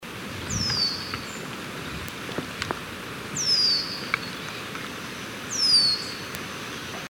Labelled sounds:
Scrub Blackbird (Dives warczewiczi)
- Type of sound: call
- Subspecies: warczewiczi
- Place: Manabí: Río Ayampe, Ecuador
- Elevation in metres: 25
- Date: 1990-12-30 07:30